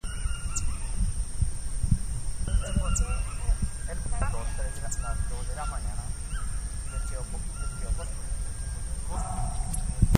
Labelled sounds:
Masked Tanager (Stilpnia nigrocincta)
- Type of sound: call
- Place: Puerto Lopez, Meta, Colombia
- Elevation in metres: 170
- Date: 2013-03-06 09:30